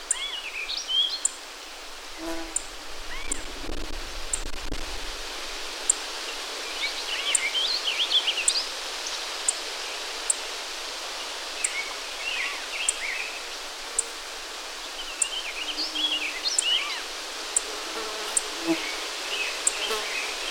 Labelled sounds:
Rose-breasted Grosbeak (Pheucticus ludovicianus)
- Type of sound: Recorded on a Marantz PMD661 recorder using a Sennheiser ME66 microphone. playback-used:no